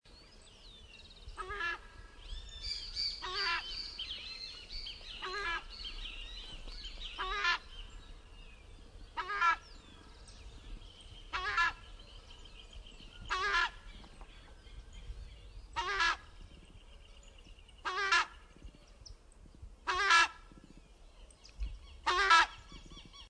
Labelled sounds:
Southern Screamer (Chauna torquata)
- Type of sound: flight call
- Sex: female, male
- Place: Estancia La Candelaria, Buenos Aires, Argentina
- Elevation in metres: 30
- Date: 1978-10-14 10:00
- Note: Flight calls of one screamer of unknown sex